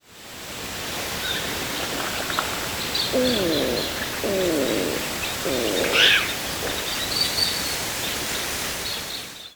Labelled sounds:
Water Rail (Rallus aquaticus)
- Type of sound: Low pitch, call
- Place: Marjal dels Moros (Sagunt), Valencia, Comunidad Valenciana, Spain
- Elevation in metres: 0
- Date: 2020-06-30 11:20